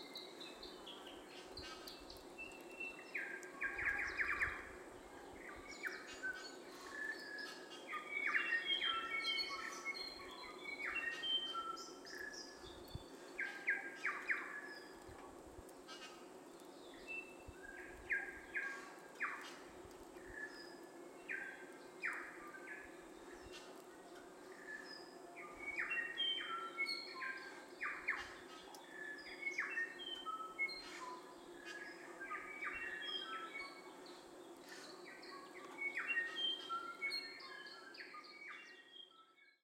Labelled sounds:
New Zealand Bellbird (Anthornis melanura)
- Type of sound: song